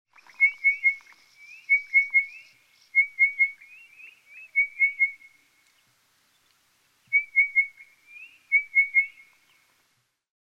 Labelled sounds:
Bokmakierie (Telophorus zeylonus)
- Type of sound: song
- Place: Namibgrens guest farm, Namibia
- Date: 2016-11-06 8:00